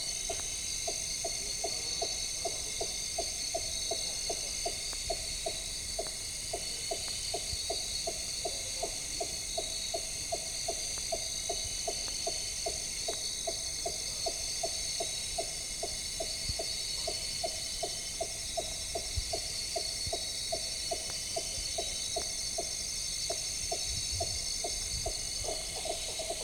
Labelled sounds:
Sumba Boobook (Ninox rudolfi)
- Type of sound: call
- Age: adult
- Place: Lewa, Sumba, Indonesia
- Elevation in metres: 300
- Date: 2019-08-05 19:30